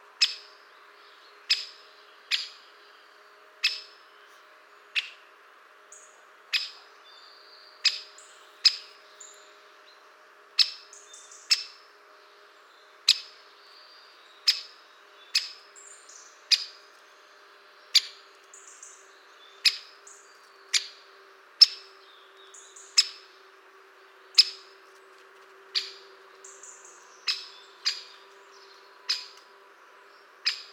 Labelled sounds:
Great Spotted Woodpecker (Dendrocopos major)
- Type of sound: call